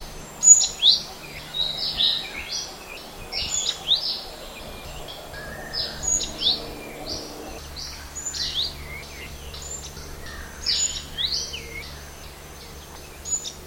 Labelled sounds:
Cinereous Tit (Parus cinereus)
- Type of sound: song
- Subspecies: ambiguus
- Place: Kuala Selangor, Selangor, Malaysia
- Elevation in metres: 20
- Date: 2014-07-23 08:30